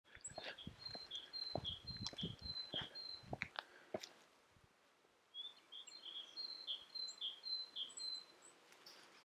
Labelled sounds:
Great Tit (Parus major)
- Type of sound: song
- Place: Oggebbio, Provincia del Verbano-Cusio-Ossola, Piemonte, Italy
- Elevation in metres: 1200
- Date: 2017-05-25 13:00